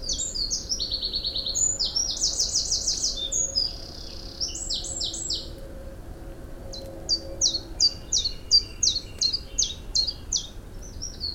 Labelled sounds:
Common Chiffchaff (Phylloscopus collybita)
- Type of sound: song